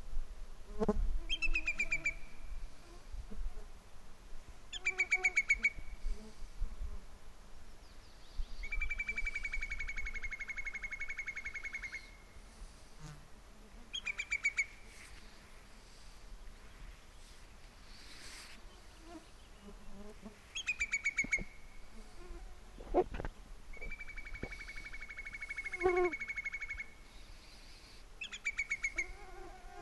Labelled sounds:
Eurasian Whimbrel (Numenius phaeopus)